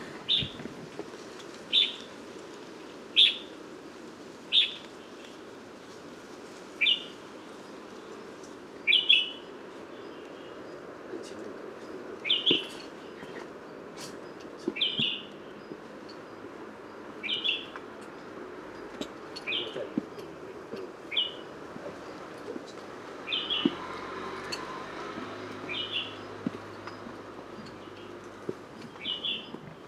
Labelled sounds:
Light-vented Bulbul (Pycnonotus sinensis)
- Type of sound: call
- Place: Dongyin Jie-shou Memorial Hall, Taiwan
- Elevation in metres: 70
- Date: 2020-04-13 16:30